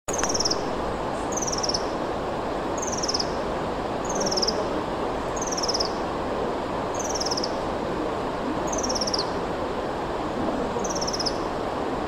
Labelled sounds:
Mountain Peltops (Peltops montanus)
- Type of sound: call
- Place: Ambua Lodge, Southern Highlands, Papua New Guinea
- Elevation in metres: 2100
- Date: 2014-04-22 07:00
- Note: One of the usual calls